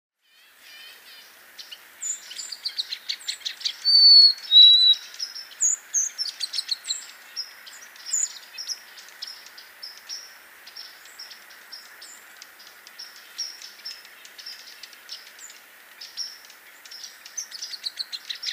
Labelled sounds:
White-throated Sparrow (Zonotrichia albicollis)
- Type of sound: call, song, "pink", "seet", and laughing calls
- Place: Park Point area, Duluth, Minnesota, United States
- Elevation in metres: 190
- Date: 2014-10-13 08:25